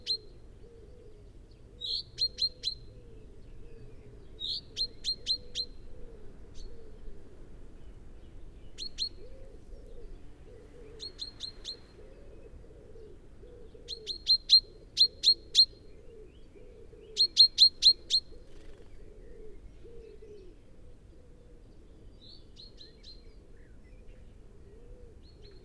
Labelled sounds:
Common Chaffinch (Fringilla coelebs)
- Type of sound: call
- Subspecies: coelebs
- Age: adult
- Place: Ryedale District (near Helperthorpe), North Yorkshire, England, United Kingdom
- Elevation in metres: 80
- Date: 2020-04-09 07:21
- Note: Chaffinch call ... dpa 4060s in parabolic to MixPre3 ... not filtered ... background noise